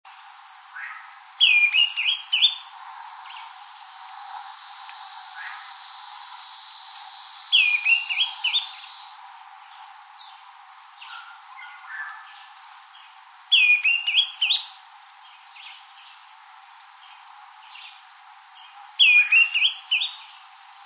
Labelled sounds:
Greenish Schiffornis (Schiffornis virescens)
- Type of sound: Four-note song
- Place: Iguazu National Park, Misiones, Argentina
- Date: 1992-11-12